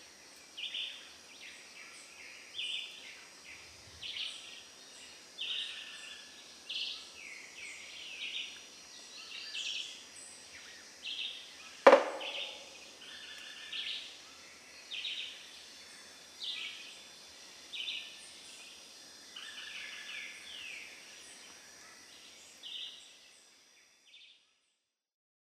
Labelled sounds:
Robust Woodpecker (Campephilus robustus)
- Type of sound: drumming